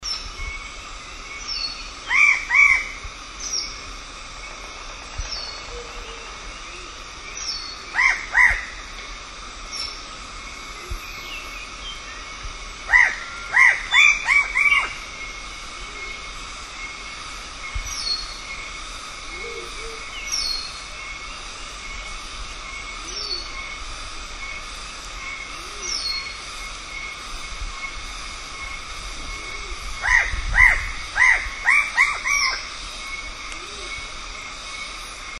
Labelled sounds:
Small Crow (Corvus samarensis)
- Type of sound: call
- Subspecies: sierramadrensis
- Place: Magakong Camp, Sierra Mardre Mountains, Philippines
- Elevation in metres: 800
- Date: 2010-04-02 17:05